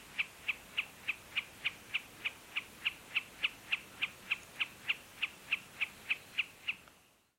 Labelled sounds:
Common Snipe (Gallinago gallinago)
- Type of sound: song
- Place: Esiküla, Käina Parish, Hiiu maakond, Estonia
- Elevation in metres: 0
- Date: 2017-05-27 22:00